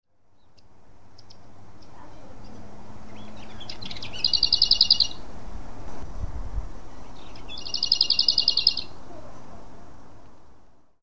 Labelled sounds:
Lesser Whitethroat (Curruca curruca)
- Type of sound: song
- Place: Laajakallio, Kirkkonummi, Uusimaa, Finland
- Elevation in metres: 30
- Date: 2014-05-18 14:26